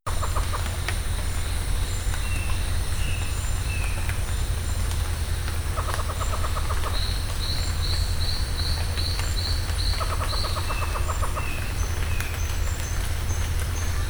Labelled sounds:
Slaty-tailed Trogon (Trogon massena)
- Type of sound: call, female bird song
- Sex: female
- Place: Pipeline Road, Soberania NP, Panama
- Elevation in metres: 70
- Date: 2017-10-03 06:59